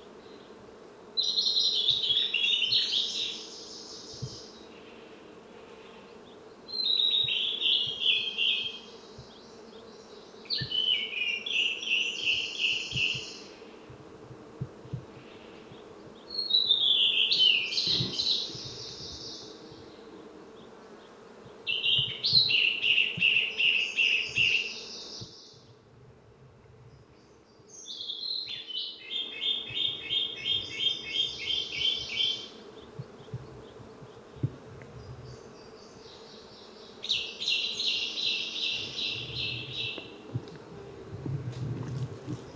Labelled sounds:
Blue-and-white Flycatcher (Cyanoptila cyanomelana)
- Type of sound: song